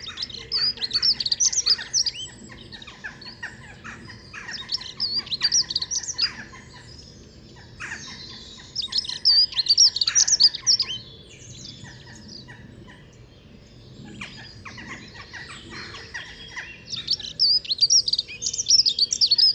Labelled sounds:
Dunnock (Prunella modularis)
- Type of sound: song